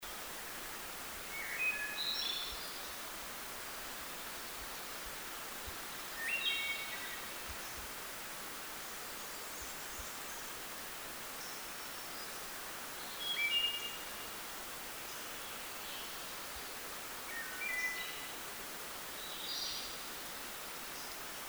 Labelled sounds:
Wood Thrush (Hylocichla mustelina)
- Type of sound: song
- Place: Schoolhouse Gap Trail, Great Smoky Mountains NP, Tennessee, United States
- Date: 2011-04-20 12:05